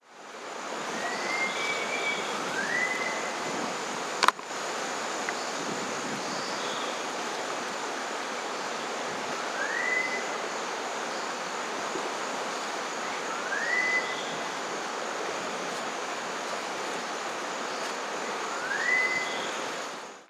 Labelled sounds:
Red-tailed Laughingthrush (Trochalopteron milnei)
- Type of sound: call, song
- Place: Đắk Glei, Kon Tum province, Vietnam
- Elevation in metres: 1500
- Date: 2013-10-05 15:30